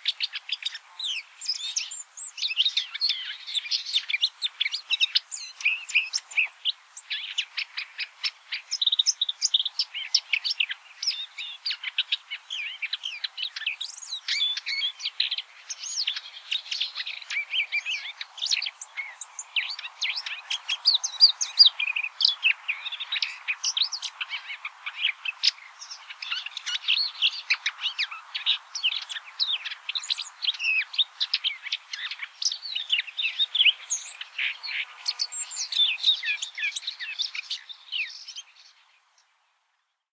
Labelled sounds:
Paddyfield Warbler (Acrocephalus agricola)
- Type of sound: subsong